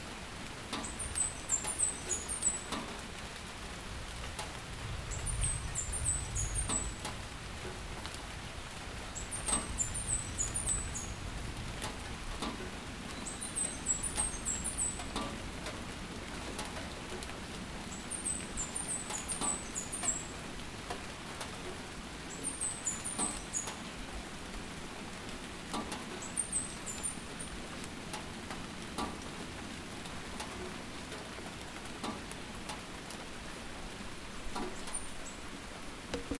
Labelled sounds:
Orange-billed Sparrow (Arremon aurantiirostris)
- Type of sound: song